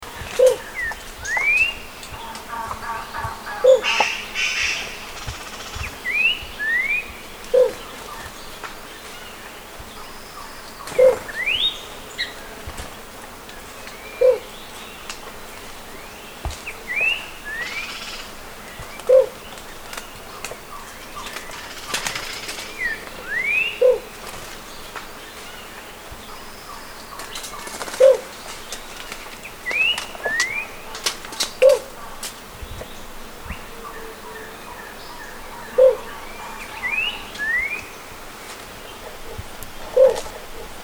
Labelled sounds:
Russet-crowned Motmot (Momotus mexicanus)
- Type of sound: song
- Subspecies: mexicanus
- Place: Tecuitata (pueblo), San Blas, Nayarit, Mexico
- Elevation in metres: 240
- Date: 2015-04-09 10:22